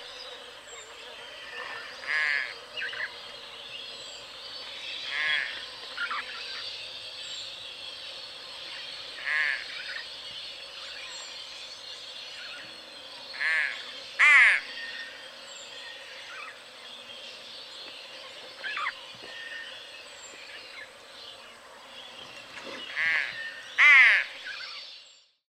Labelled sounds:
Broad-billed Roller (Eurystomus glaucurus)
- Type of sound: call